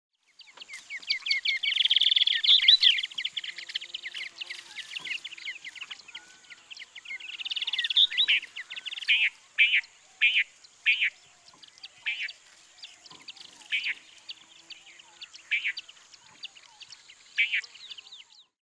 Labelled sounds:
Yellow-eyed Babbler (Chrysomma sinense)
- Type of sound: call, song, song and call
- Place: Corbett NP, Uttaranchal, India
- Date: 2019-04-10 08:00